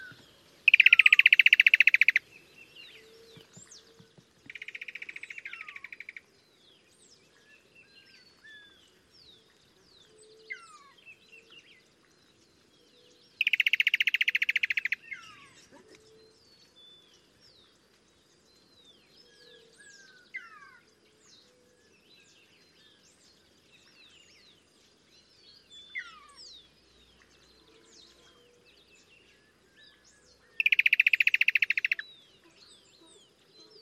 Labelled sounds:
Elegant Crescentchest (Melanopareia elegans)
- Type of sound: song
- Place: Porculla Pass, Peru
- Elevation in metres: 1800
- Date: 2015-07-04 08:00